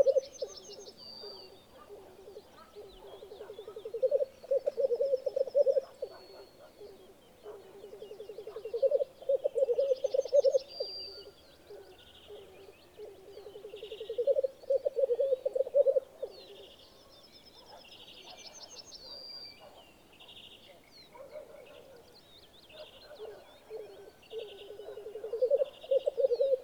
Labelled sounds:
Black Grouse (Lyrurus tetrix)
- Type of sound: song